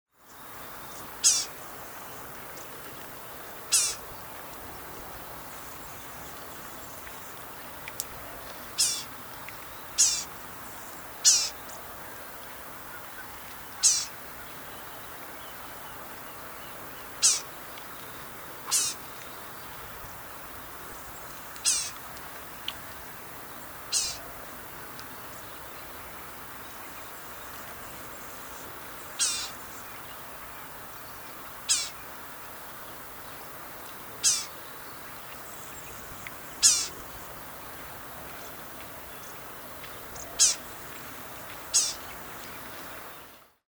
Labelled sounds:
California Gnatcatcher (Polioptila californica)
- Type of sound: call
- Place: Monument Rd and nearby trails, Tijuana River Valley, San Diego, California, United States
- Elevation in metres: 10
- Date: 2021-04-03 09:07
- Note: black tail visible in short flight